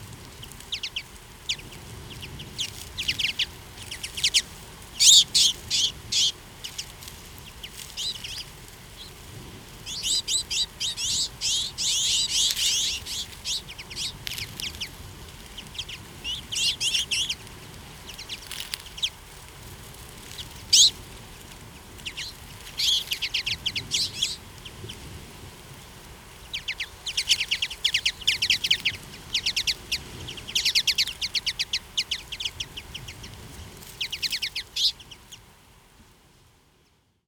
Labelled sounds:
Twite (Linaria flavirostris)
- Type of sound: call